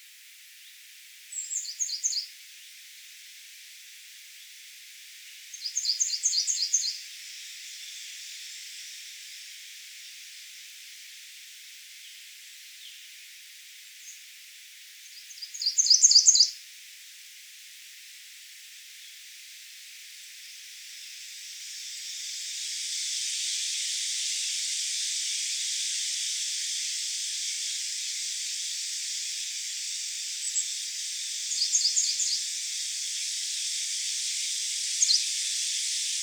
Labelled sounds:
Eurasian Blue Tit (Cyanistes caeruleus)
- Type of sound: call